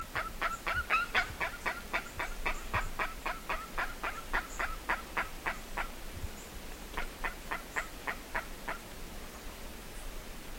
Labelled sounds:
Andean Guan (Penelope montagnii)
- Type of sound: call
- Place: PNN Chingaza, sector Palacio, Colombia
- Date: 2005-07-04 15:10